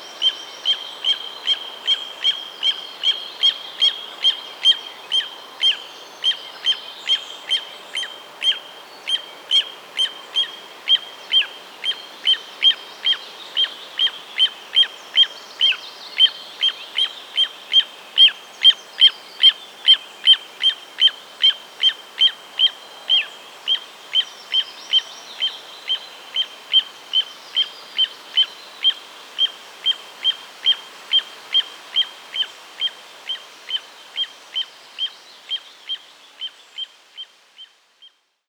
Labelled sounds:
Little Ringed Plover (Charadrius dubius)
- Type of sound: alarm call